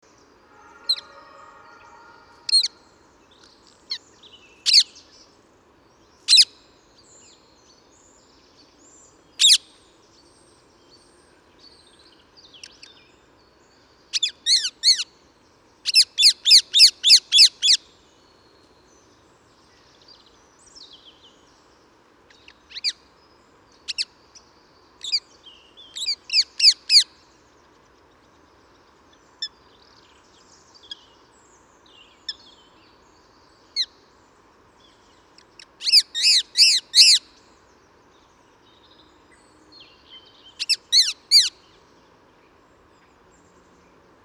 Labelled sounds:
Rose-ringed Parakeet (Psittacula krameri)
- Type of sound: call
- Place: Bois de Vincennes, Paris, Île-de-France, France
- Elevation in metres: 60
- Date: 2020-02-14 09:00